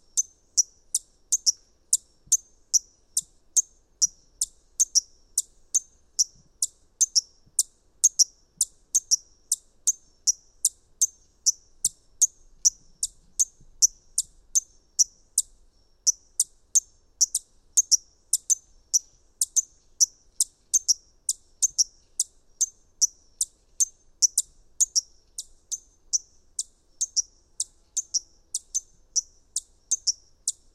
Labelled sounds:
Mexican Violetear (Colibri thalassinus)
- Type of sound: song